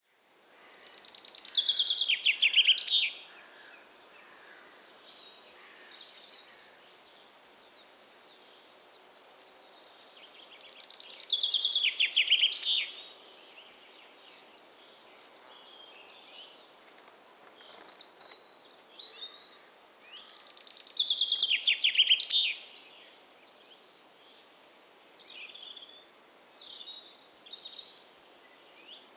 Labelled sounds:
Common Chaffinch (Fringilla coelebs)
- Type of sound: song
- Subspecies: coelebs
- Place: Noalhac, Lozère, Languedoc-Roussillon Midi-Pyrénées, France
- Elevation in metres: 1200
- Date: 2016-06-25 20:45